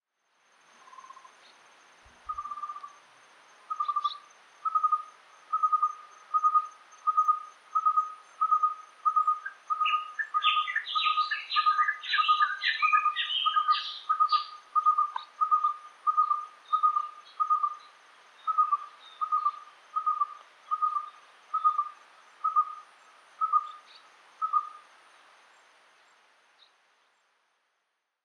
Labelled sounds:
Moustached Barbet (Psilopogon incognitus)
- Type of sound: song
- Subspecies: eurous
- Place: Phone Ngeun, Vang Vieng, Vientiane Province, Laos
- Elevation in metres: 240
- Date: 2023-01-11 17:15
- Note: Singing from near base of cliffs late afternoon; initially while in the field thought to be Blue-eared Barbet but song matches Moustaches better